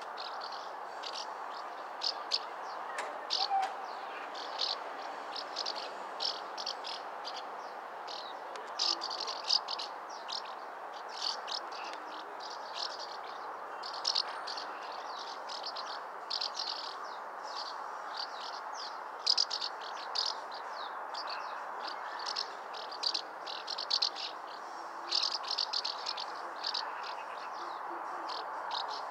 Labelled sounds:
Common House Martin (Delichon urbicum)
- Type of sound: flight call